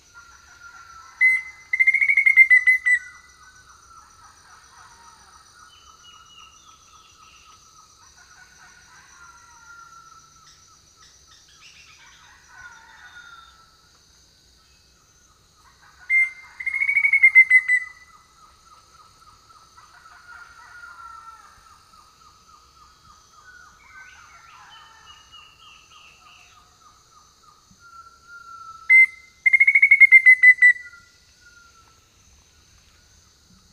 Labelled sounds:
Black-faced Antthrush (Formicarius analis)
- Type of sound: song